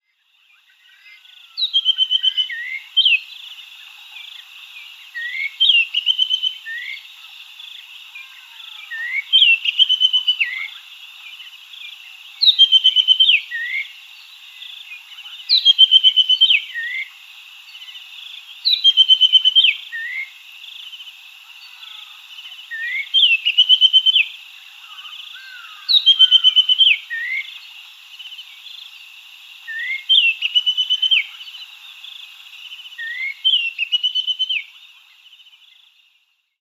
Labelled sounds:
White-throated Robin-Chat (Cossypha humeralis)
- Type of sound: song
- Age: adult
- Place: City of Matlosana (near Klerksdorp), Southern DC, North West, South Africa
- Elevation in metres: 1400
- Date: 2021-01-20 05:00
- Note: Early morning call in thornveld